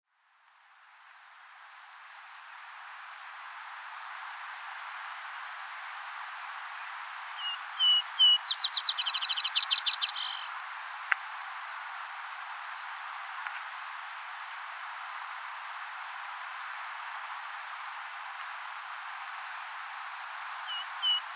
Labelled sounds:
Vesper Sparrow (Pooecetes gramineus)
- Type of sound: song
- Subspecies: affinis
- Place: Nanaimo Airport, Canada
- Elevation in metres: 20
- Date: 2013-05-12 10:30